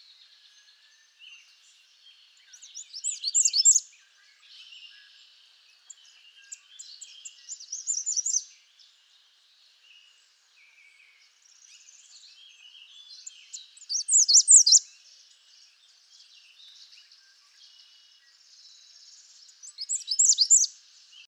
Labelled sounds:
American Redstart (Setophaga ruticilla)
- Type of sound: subsong